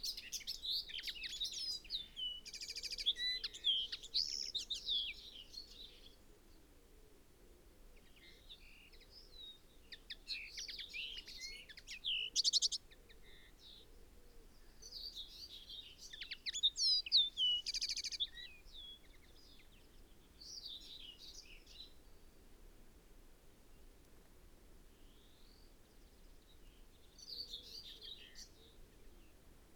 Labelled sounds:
Common Whitethroat (Curruca communis)
- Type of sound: song